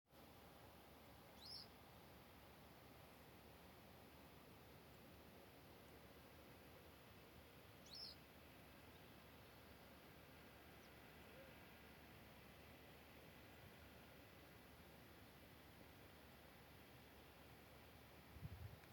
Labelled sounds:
Western Yellow Wagtail (Motacilla flava)
- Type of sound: call
- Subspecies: cinereocapilla
- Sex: male
- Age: adult
- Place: Acri, Province of Cosenza, Calabria, Italy
- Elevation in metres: 1100
- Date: 2023-07-17 16:42